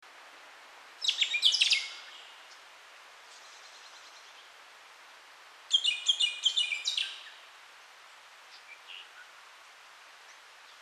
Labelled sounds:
Crescent Honeyeater (Phylidonyris pyrrhopterus)
- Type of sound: song
- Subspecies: pyrrhopterus
- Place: South Bruny Island, TAS, Australia
- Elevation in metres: 350
- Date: 2009-11-05